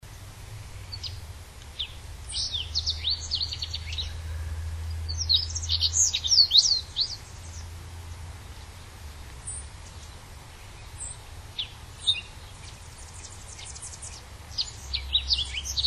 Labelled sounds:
Sooty Fox Sparrow (Passerella unalaschcensis)
- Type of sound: song
- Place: Swan Lake, Victoria, Vancouver Island, BC, Canada
- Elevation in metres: 60
- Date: 2010-12-19 10:00